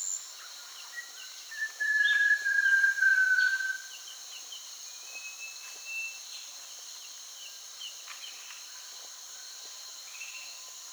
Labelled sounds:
Red-tailed Bristlebill (Bleda syndactylus)
- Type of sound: song